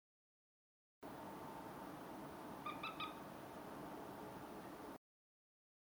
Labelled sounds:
Common Moorhen (Gallinula chloropus)
- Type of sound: nocturnal flight call
- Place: Poznań, Poznań, wielkopolskie, Poland
- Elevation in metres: 80
- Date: 2020-04-13 00:30